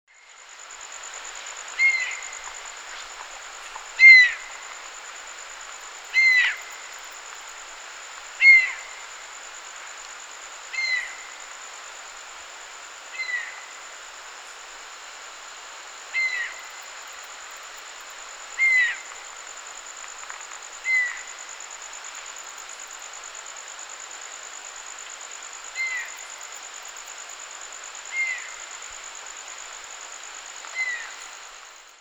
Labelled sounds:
Barred Honey Buzzard (Pernis celebensis)
- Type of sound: call
- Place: Sedoa, Sulawesi, Indonesia
- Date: 2009-09-17